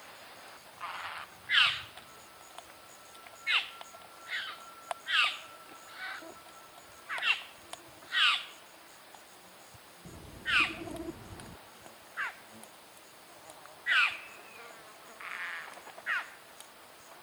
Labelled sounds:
Plush-crested Jay (Cyanocorax chrysops)